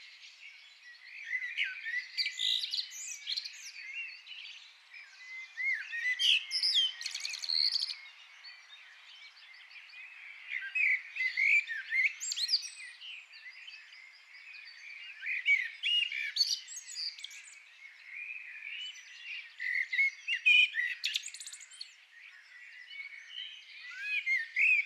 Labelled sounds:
Common Blackbird (Turdus merula)